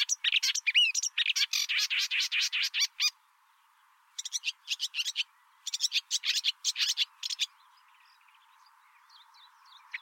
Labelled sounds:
Marsh Warbler (Acrocephalus palustris)
- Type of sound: song